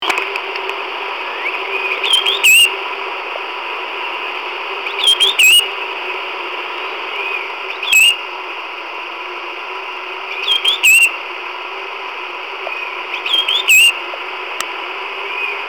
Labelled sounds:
Red-tailed Minla (Minla ignotincta)
- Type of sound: call
- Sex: male
- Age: adult
- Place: Mindat, Mindat, Chin State, Myanmar
- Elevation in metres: 1100
- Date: 2006-02-12 09:30